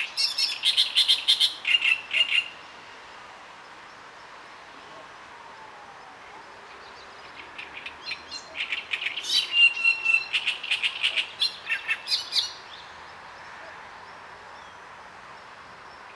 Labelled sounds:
Great Reed Warbler (Acrocephalus arundinaceus)
- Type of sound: song